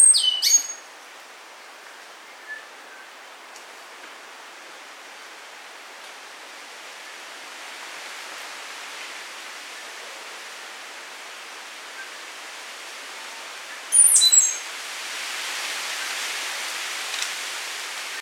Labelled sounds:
Stitchbird (Notiomystis cincta)
- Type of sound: song